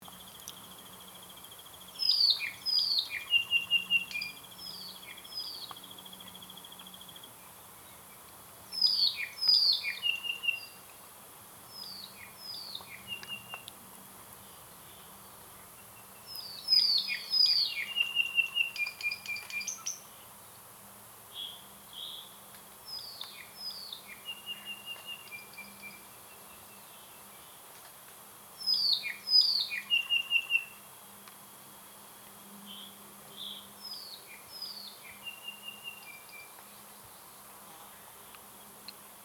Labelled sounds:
Apapane (Himatione sanguinea)
- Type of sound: song
- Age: adult
- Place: Alakai Swamp Trail, Kauai County, Hawaii, United States
- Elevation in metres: 1200
- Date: 2023-12-29 09:00
- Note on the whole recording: About 10m away in ohia forest